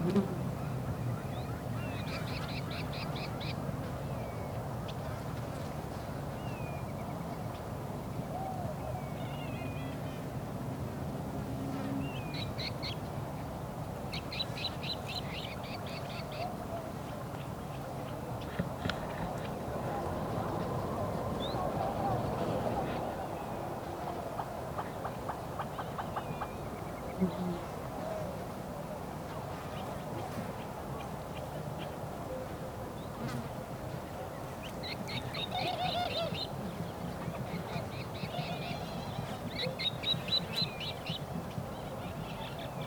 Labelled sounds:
Scissor-tailed Kite (Chelictinia riocourii)